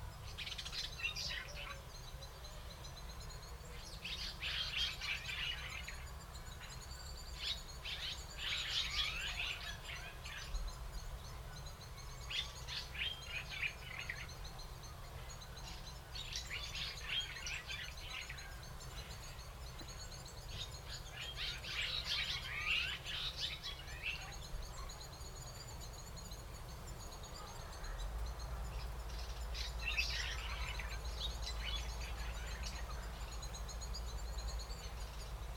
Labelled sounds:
Red-rumped Swallow (Cecropis daurica)